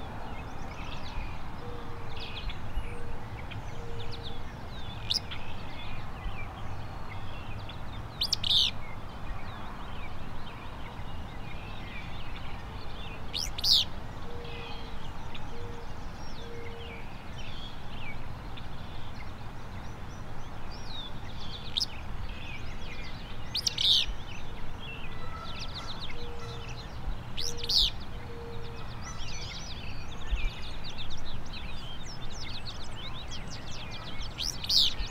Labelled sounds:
Willow Flycatcher (Empidonax traillii)
- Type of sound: song